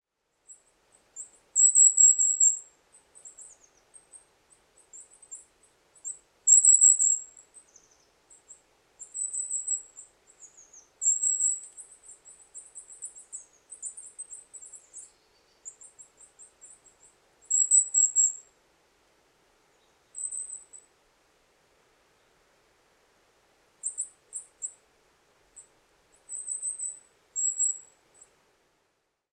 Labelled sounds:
Goldcrest (Regulus regulus)
- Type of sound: call
- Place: Norum, Robertsfors Ö, Robertsfors Municipality, Västerbottens län, Sweden
- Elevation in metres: 0
- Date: 2023-10-18 08:00
- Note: SNR 44dB (ISO/ITU)